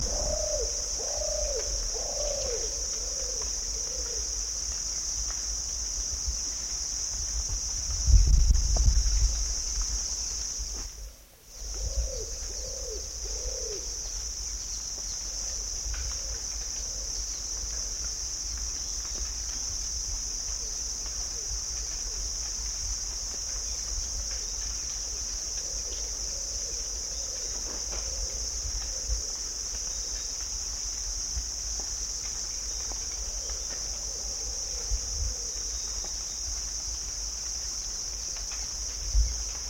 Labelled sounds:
Christmas Imperial Pigeon (Ducula whartoni)
- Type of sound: song
- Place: Christmas Island, Australia
- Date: 1999-05-14
- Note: Previously published on AVoCet as AV5081. Certainty: 100%. ID determined by: not specifically indicated; recordist normally sees birds recorded and indicates if any question; matches cut in FGAB. GPS: GeoHack